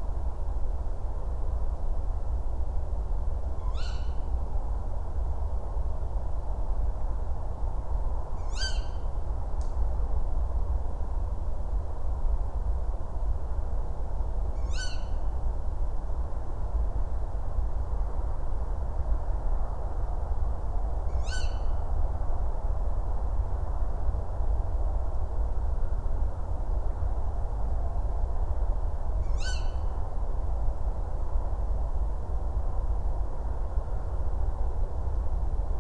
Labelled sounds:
Tawny Owl (Strix aluco)
- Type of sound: call